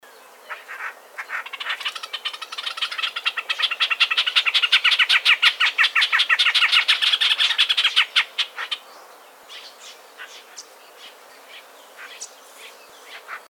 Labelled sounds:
Northern Brownbul (Phyllastrephus strepitans)
- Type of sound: call
- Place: Robert's Camp, Lake Baringo, Kenya
- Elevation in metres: 1000
- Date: 2018-11-20 11:19